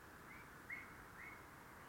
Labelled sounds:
Pied Avocet (Recurvirostra avosetta)
- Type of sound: nocturnal flight call
- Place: Middelburg, Middelburg, Zeeland, Netherlands
- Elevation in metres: 0
- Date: 2020-05-22 1:22
- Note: help!